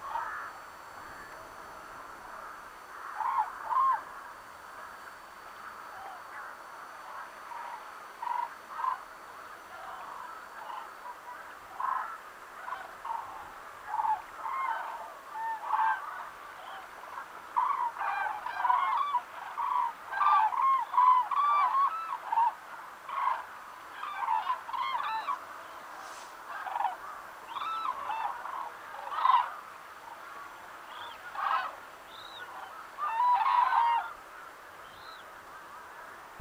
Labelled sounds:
Black-necked Crane (Grus nigricollis)
- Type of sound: flight call